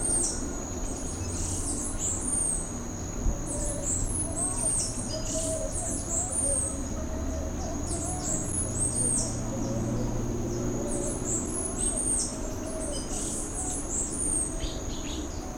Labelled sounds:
Black-headed Brushfinch (Arremon atricapillus)